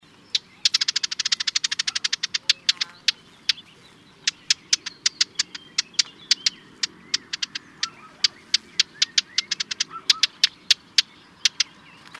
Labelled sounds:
Subalpine Warbler (Sylvia cantillans)
- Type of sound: alarm call
- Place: Spain Regató, PN Montserrat, Spain
- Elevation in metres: 700
- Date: 2010-07-08 9:40